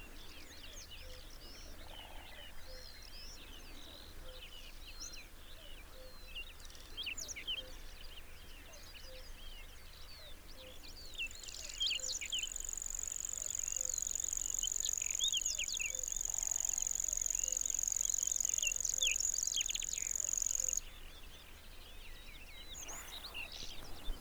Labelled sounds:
Common Grasshopper Warbler (Locustella naevia)
- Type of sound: song